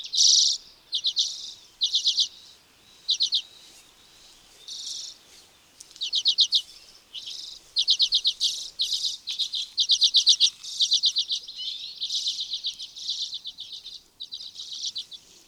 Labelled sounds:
Arctic Redpoll (Acanthis hornemanni)
- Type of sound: song